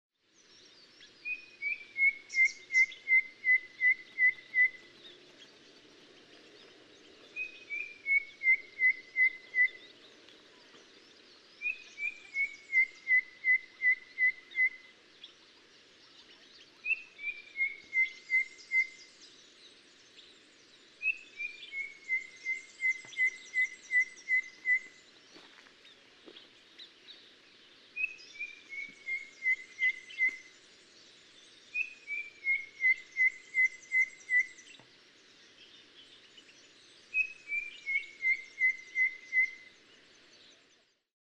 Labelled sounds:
Cape Batis (Batis capensis)
- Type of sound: song
- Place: Paarl Mountain area, Paarl, Western Cape, South Africa
- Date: 2017-09-17 08:00